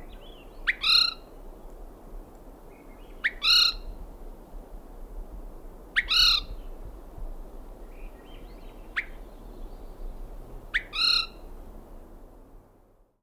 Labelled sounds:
Swainson's Thrush (Catharus ustulatus)
- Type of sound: call